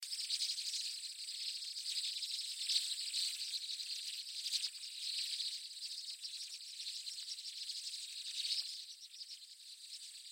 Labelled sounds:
Vinous-throated Parrotbill (Sinosuthora webbiana)
- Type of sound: call
- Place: Seosan-si, Chungcheongnam-do, South Korea
- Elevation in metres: 10
- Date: 2014-09-05 16:30
- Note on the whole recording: various calls from flock of 50 given from reed bed at dusk